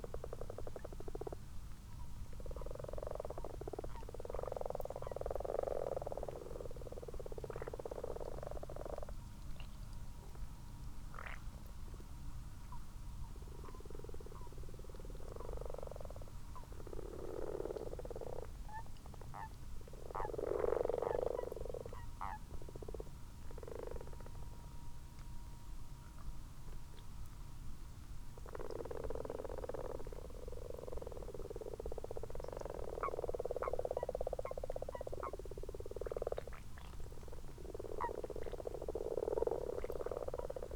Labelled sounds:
Common Frog (Rana temporaria)
- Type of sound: advertisement call